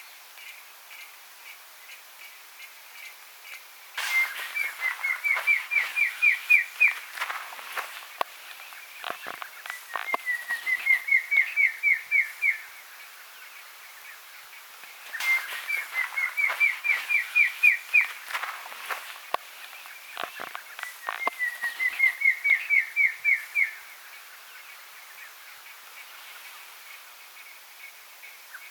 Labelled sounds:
White-browed Antpitta (Hylopezus ochroleucus)
- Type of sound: call
- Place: Chapada do Araripe. National Forest above Crato, Brazil
- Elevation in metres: 900
- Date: 2022-03-18 16:00